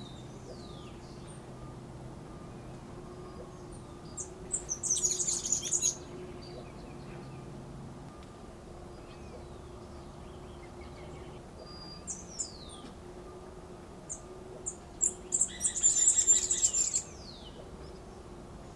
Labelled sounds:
Masked Flowerpiercer (Diglossa cyanea)
- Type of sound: song